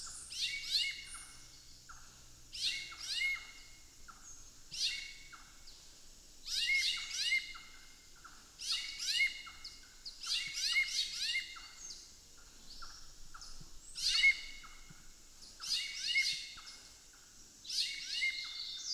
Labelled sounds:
White-throated Thrush (Turdus assimilis)
- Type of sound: call
- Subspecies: lygrus
- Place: Concordia Municipality, Sinaloa, Mexico
- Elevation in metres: 2000
- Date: 2020-07-10 09:00